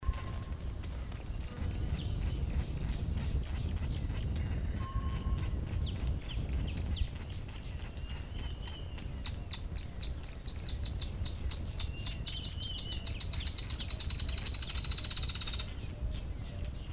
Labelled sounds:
Blue Malkoha (Ceuthmochares aereus)
- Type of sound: song
- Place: Santa Ambuleia, Angola
- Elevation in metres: 130
- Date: 2019-11-07 07:30